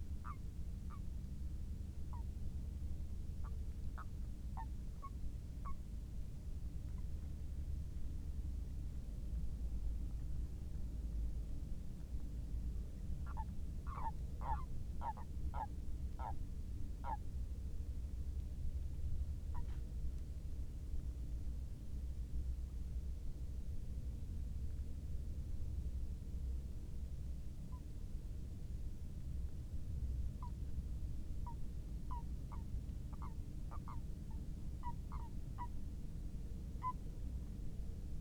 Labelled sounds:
Common Toad (Bufo bufo)
- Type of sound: advertisement call